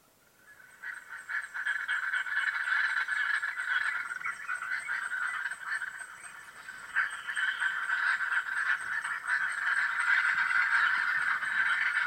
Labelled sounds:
Capuchin Babbler (Turdoides atripennis)
- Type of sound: call
- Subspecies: rubiginosus
- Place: Kalakpa Forest, Ghana
- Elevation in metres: 150
- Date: 2021-11-15 09:00